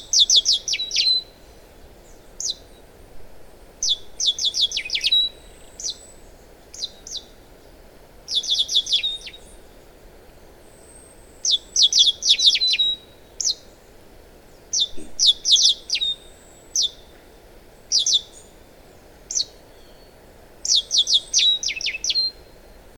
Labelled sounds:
Apo Myna (Goodfellowia miranda)
- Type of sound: call